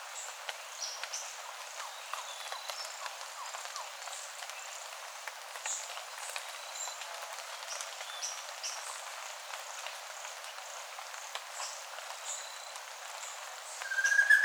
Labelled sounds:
Giant Antshrike (Batara cinerea)
- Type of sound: song